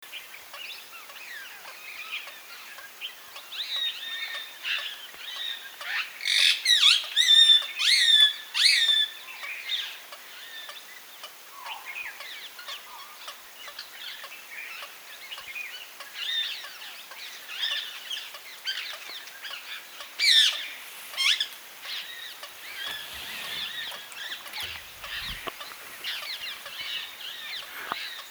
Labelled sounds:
Rose-ringed Parakeet (Psittacula krameri)
- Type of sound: call
- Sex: female, male
- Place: Ranthambhore National Park, Rajasthan, India
- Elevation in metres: 300
- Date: 2018-01-18 08:30
- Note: Two Parakeets, a male and female calling in a small tree, about 5 meters away, while mating